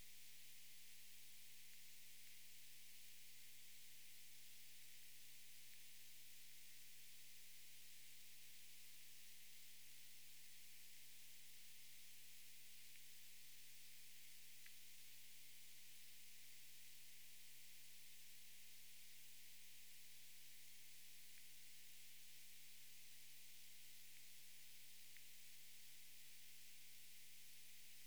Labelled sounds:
Anelytra furcata
- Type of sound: calling song